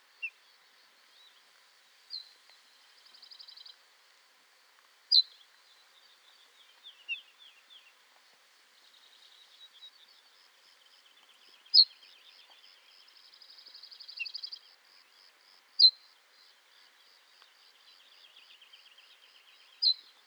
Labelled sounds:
Ortolan Bunting (Emberiza hortulana)